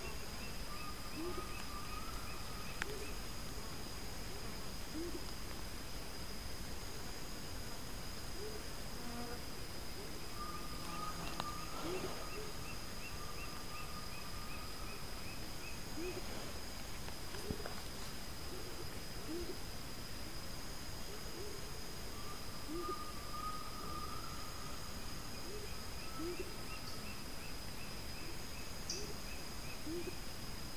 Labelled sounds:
Rusty-breasted Nunlet (Nonnula rubecula)
- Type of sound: song